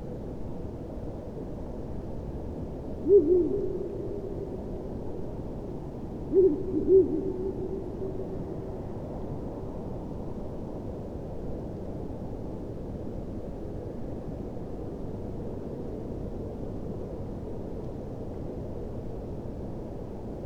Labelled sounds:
Ural Owl (Strix uralensis)
- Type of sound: song